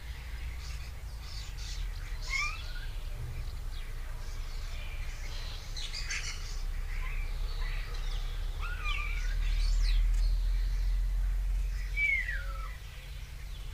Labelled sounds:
Spotless Starling (Sturnus unicolor)